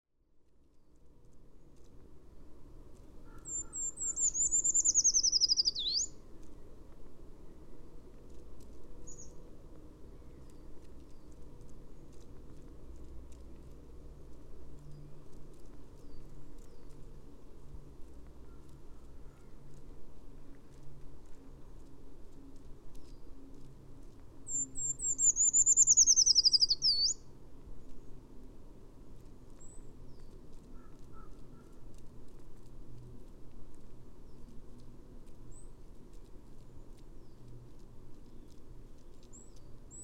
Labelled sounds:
Eurasian Treecreeper (Certhia familiaris)
- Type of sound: song
- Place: Castelveccana, Provincia di Varese, Lombardia, Italy
- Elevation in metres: 1100
- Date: 2016-03-15 14:30